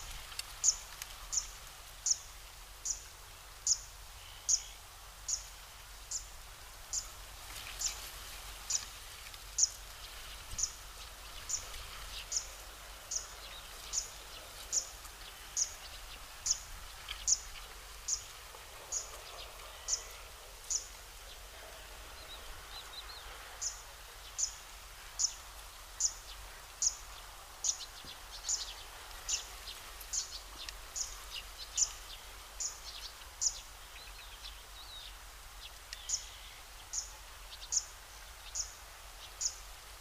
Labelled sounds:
Zitting Cisticola (Cisticola juncidis)
- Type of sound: song